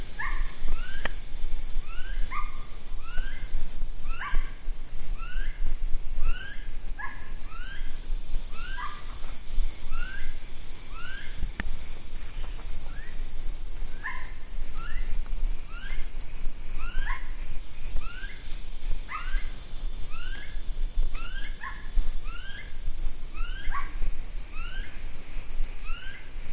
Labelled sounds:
Dusky Friarbird (Philemon fuscicapillus)
- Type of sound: call
- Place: East Morotai, Morotai Island, North Maluku, Indonesia
- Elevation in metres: 550
- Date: 2014-07-05 14:57